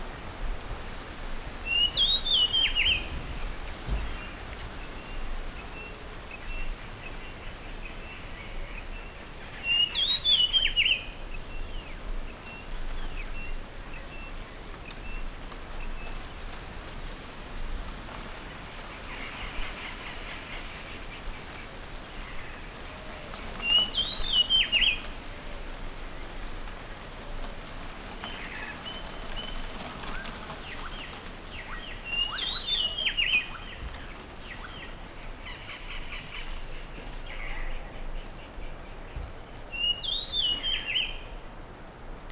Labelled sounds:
Spot-breasted Wren (Pheugopedius maculipectus)
- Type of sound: song
- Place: Cayo; Moonracer Farm, Belize
- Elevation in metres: 285
- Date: 2016-05-10 17:00
- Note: Roadside forest. Field Number: BZ2016 JRS 029